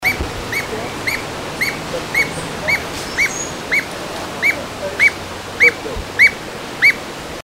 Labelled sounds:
Squirrel Cuckoo (Piaya cayana)
- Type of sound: song
- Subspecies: thermophila
- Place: Hotel Bougainvillea, San Jose, Costa Rica
- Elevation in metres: 1200
- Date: 2012-06-28